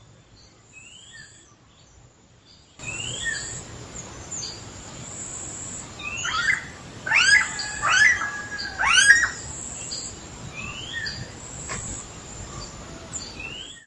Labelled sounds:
Smooth-billed Ani (Crotophaga ani)
- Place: Churuquita Chiquita, Penonomé District, Coclé Province, Panama
- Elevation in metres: 170
- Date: 2022-05-13 09:00
- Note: a group of 5 or more, moving around, one individual called at the end of the flight, moving from the location of the group to the place already chosen by one other bird. they were otherwise silent